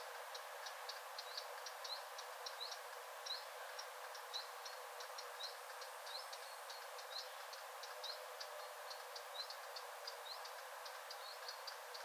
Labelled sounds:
Eurasian Blackcap (Sylvia atricapilla)
- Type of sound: alarm call